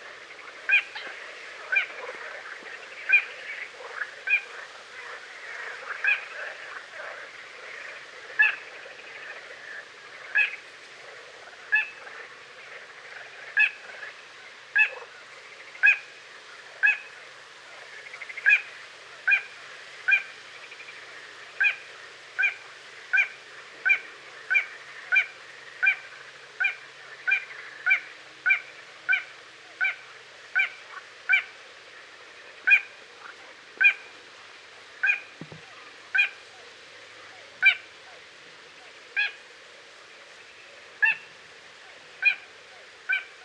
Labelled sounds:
Little Crake (Zapornia parva)
- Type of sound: song